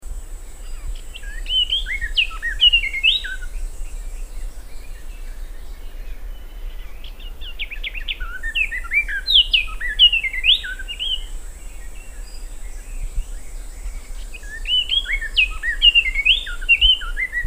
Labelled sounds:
Rwenzori Hill Babbler (Sylvia atriceps)
- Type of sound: song
- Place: Ngo-Ketunjia, Northwest, Cameroon
- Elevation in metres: 2362
- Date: 2012-11-21 06:30